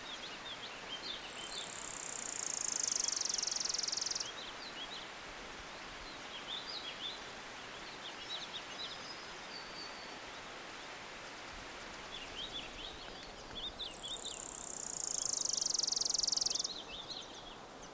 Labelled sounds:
Buff-barred Warbler (Phylloscopus pulcher)
- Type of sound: song